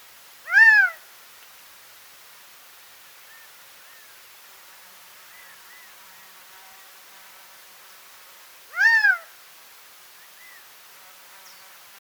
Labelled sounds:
Gambel's Quail (Callipepla gambelii)
- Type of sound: song